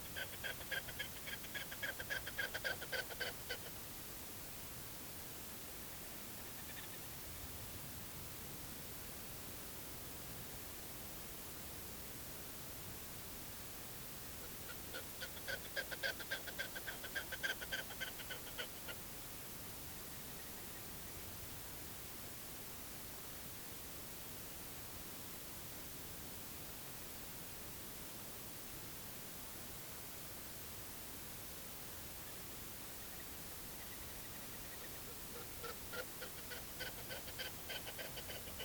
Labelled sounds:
Magellanic Snipe (Gallinago magellanica)